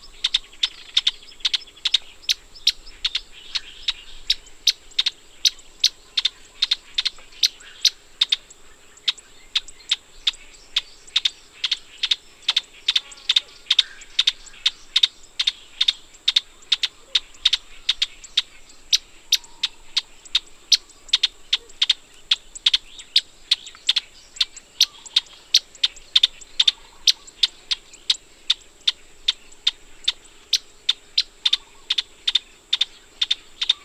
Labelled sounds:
Striated Grassbird (Megalurus palustris)
- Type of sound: song